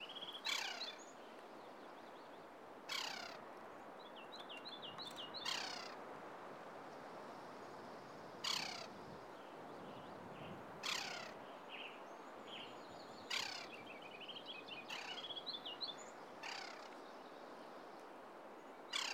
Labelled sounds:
Williamson's Sapsucker (Sphyrapicus thyroideus)
- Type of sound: alarm call
- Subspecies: nataliae
- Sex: male
- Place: North Canyon, Kaibab Plateau, Coconino County, Arizona, United States
- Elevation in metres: 2400
- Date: 2014-06-14 08:45
- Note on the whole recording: Alarm calls from male; group standing near the nest. Lots of wind noise